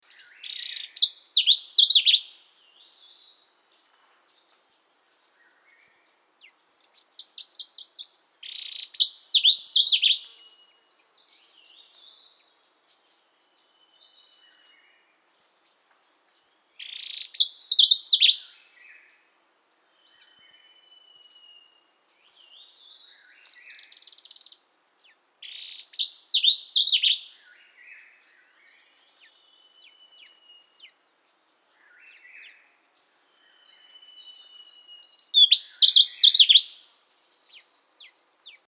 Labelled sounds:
Slaty-bellied Tesia (Tesia olivea)
- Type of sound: song
- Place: Doi Inthanon National Park, Thailand
- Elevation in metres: 1700
- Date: 2012-03-25